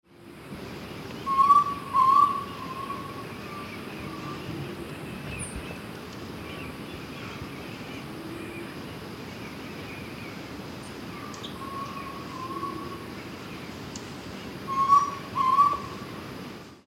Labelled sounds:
White-throated Antpitta (Grallaria albigula)
- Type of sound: countersinging birds
- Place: Jujuy: PN Calilegua, Argentina
- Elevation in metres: 1500
- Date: 2000-01-31 15:55
- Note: Tape ref. (B 9-34)